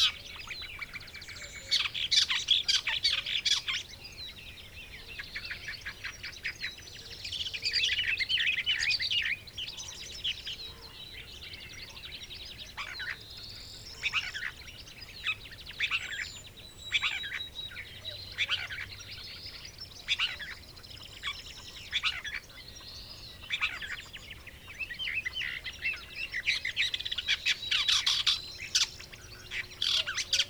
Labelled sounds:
Woodchat Shrike (Lanius senator)
- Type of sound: song